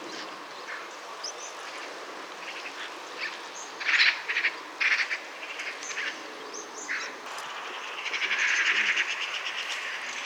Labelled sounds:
Eurasian Magpie (Pica pica)